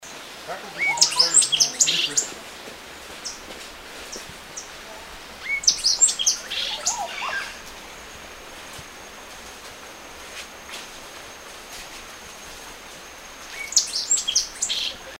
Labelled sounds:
Olive-backed Euphonia (Euphonia gouldi)
- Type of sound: song
- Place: Rancho Naturalista, Costa Rica
- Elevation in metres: 950
- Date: 2014-01-09 09:00